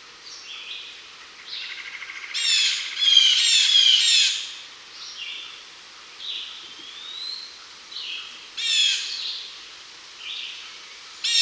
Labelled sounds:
Blue Jay (Cyanocitta cristata)
- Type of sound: call